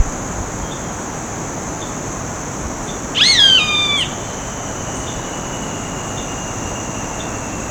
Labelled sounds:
Roadside Hawk (Rupornis magnirostris)
- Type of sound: call
- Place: San Pedro (i.e. Cock of the Rock Lodge), Manu Road (1500-1700), Peru
- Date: 2001-10-18
- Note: Recording (but not sound of interest) edited. single call. Habitat: Montane forest (>1000 m asl), Roadside. Ref: CR01B259